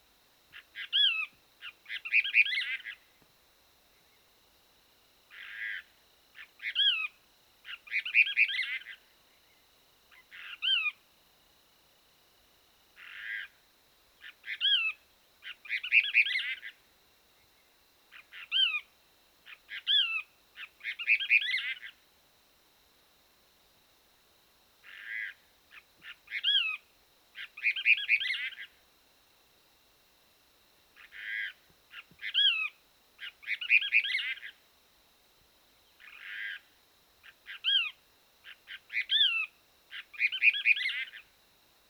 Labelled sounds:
Cassin's Kingbird (Tyrannus vociferans)